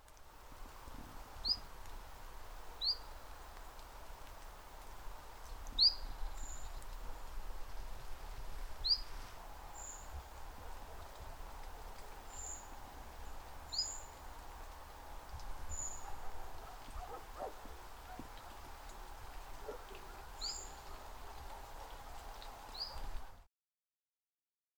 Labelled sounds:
Common Chiffchaff (Phylloscopus collybita)
- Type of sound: call